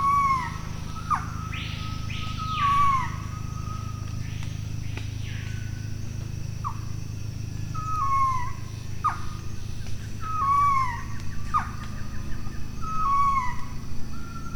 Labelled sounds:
Pavonine Quetzal (Pharomachrus pavoninus)
- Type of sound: song